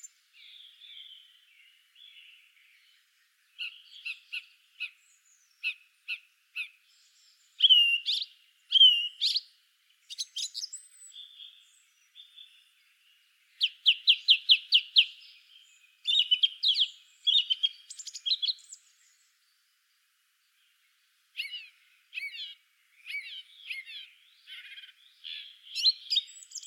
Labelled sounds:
Song Thrush (Turdus philomelos)
- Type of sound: song